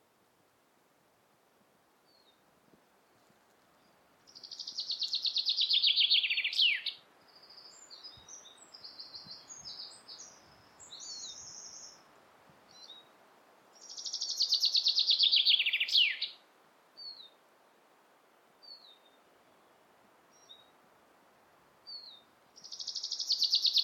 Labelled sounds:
Common Chaffinch (Fringilla coelebs)
- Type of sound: song